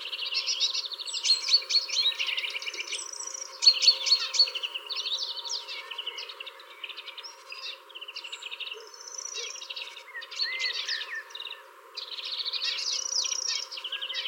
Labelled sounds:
European Greenfinch (Chloris chloris)